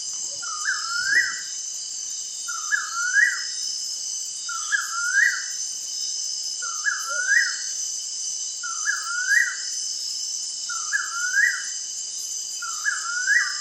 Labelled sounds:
Silky-tailed Nightjar (Antrostomus sericocaudatus)
- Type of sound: song
- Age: adult
- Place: Cidelândia, Reserva da Suzano, Maranhão: BR, Brazil
- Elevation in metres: 320
- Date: 2022-12-03 19:21
- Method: in the hand